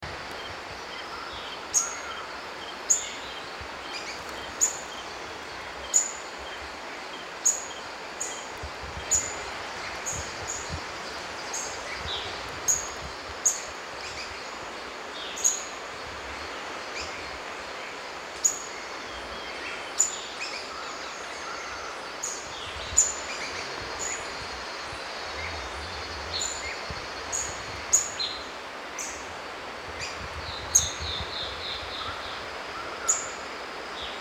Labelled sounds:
White-browed Foliage-gleaner (Anabacerthia amaurotis)
- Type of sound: call
- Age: adult
- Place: Mata dos Caetés, Vargem Alta-ES, Espírito Santo, Brazil
- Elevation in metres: 950
- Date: 2020-11-27 07:00